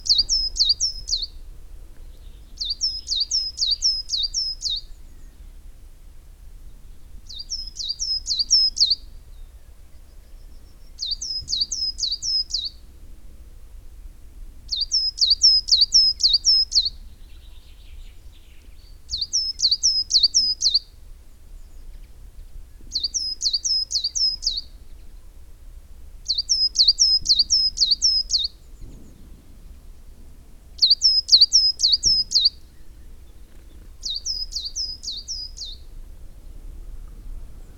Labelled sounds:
Coal Tit (Periparus ater)
- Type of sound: song
- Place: Ryedale District (near West Lutton), North Yorkshire, England, United Kingdom
- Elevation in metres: 90
- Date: 2011-03-06 08:16